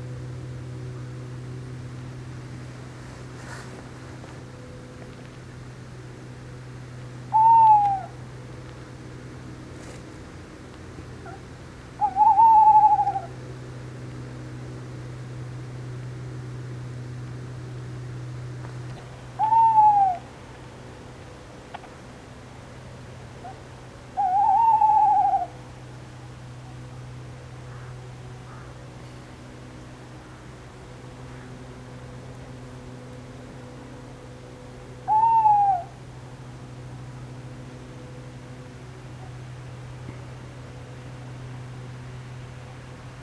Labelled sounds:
Tawny Owl (Strix aluco)
- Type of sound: song